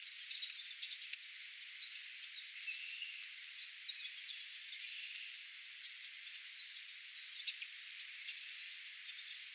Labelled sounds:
American Tree Sparrow (Spizelloides arborea)
- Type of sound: call
- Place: Peterborough, Peterborough County, Ontario, Canada
- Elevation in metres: 220
- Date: 2014-10-25 08:30